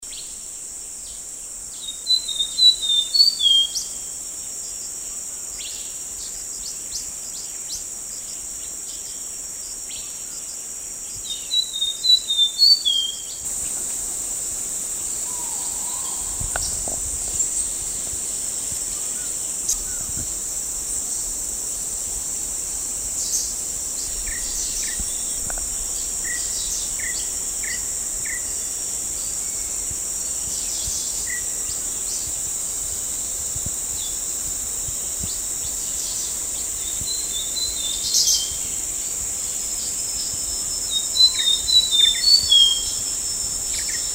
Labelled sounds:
Brown Fulvetta (Alcippe brunneicauda)
- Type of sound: call, song
- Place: Borneo Rainforest Lodge, Danum Valley, Sabah, Borneo, Malaysia
- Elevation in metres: 270
- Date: 2009-08-09
- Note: A group of 10 plus birds next to the logging road